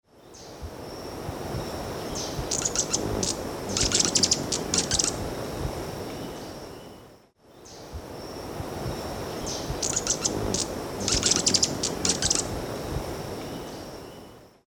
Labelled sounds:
Andean Emerald (Uranomitra franciae)
- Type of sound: call, chase calls
- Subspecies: viridiceps
- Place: Carchi: Chilma Alto, Ecuador
- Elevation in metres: 1885
- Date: 2002-03-05 17:00